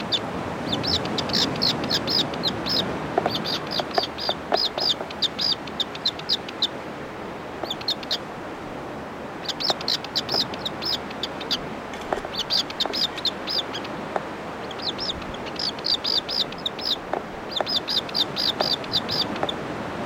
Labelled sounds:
Antarctic Tern (Sterna vittata)
- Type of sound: begging call
- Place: Edinburgh of the Seven Seas, Tristan da Cunha, United Kingdom
- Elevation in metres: 10
- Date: 2016-04-08 13:00